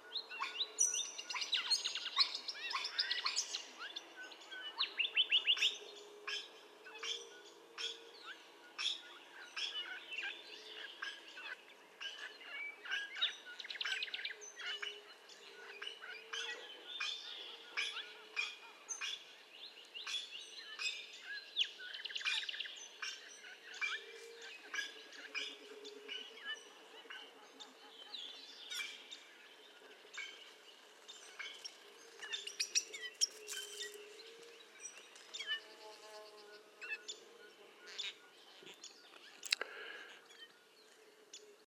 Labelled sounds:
Cinnamon-bellied Saltator (Saltator grandis)